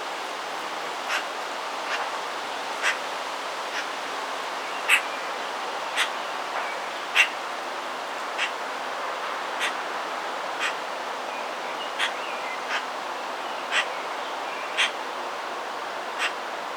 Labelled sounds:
Eurasian Magpie (Pica pica)
- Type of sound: call